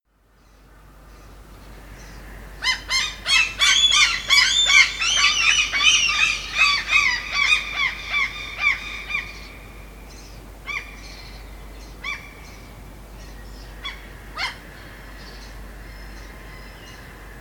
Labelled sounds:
Common Gull (Larus canus)
- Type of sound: call, flight call, song
- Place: Enonkoski kirkonkylä, Southern Savonia, Finland
- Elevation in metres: 80
- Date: 2017-06-13 23:25